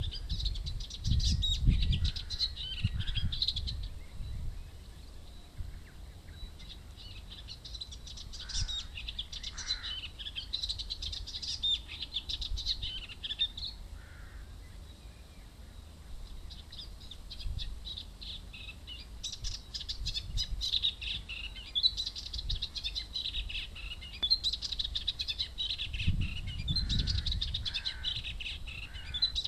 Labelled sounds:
Eastern Olivaceous Warbler (Iduna pallida)
- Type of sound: song
- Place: Kolan, Općina Pag, Zadarska županija, Croatia
- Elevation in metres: 50
- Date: 2019-06-02 18:00